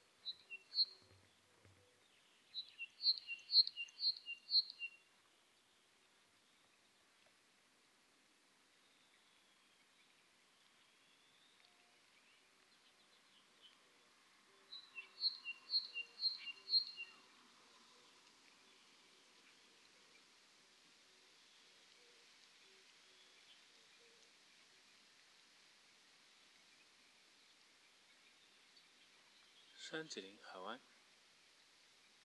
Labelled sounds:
Forest Wagtail (Dendronanthus indicus)
- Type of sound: song